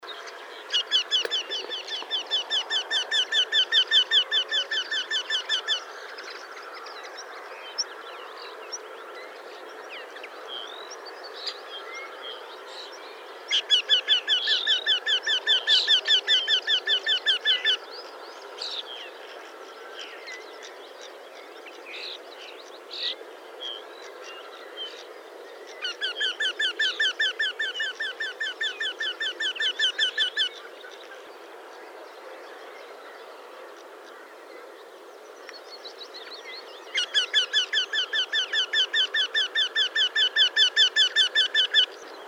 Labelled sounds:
Eurasian Wryneck (Jynx torquilla)
- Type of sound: song
- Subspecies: torquilla
- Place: Mookerhei, Mook en Middelaar, Limburg, Netherlands
- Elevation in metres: 40
- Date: 2020-05-21 20:30